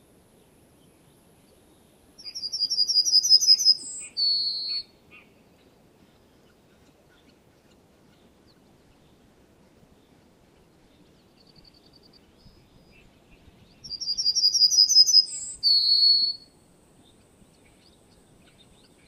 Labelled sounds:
Yellowhammer (Emberiza citrinella)
- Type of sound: song